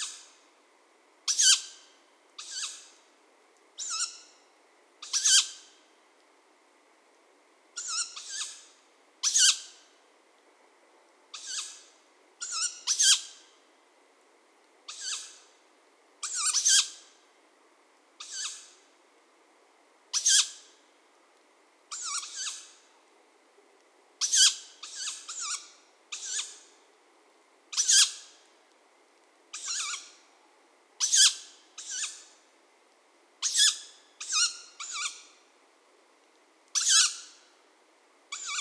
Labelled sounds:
Tawny Owl (Strix aluco)
- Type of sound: begging call